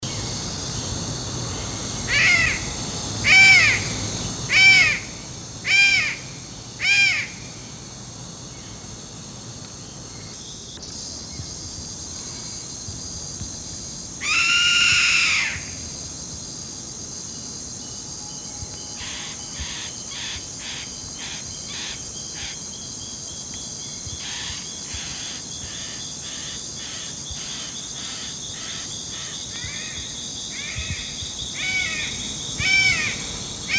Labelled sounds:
Black Caracara (Daptrius ater)
- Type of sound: call, calls
- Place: Orellana: 'Maxus' road km 37 (27 km SSE Pompeya), Ecuador
- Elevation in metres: 250
- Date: 1994-11-06 16:50